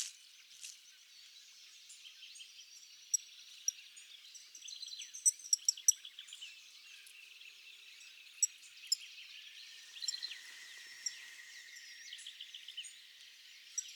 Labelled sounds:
Common Bush Tanager (Chlorospingus flavopectus)
- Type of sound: call